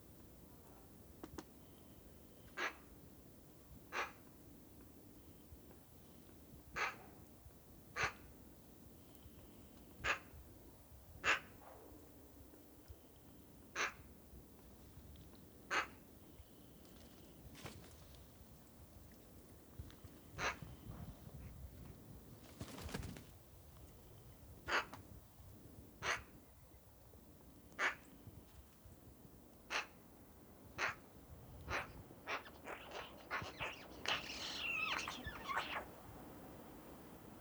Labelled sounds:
Eurasian Magpie (Pica pica)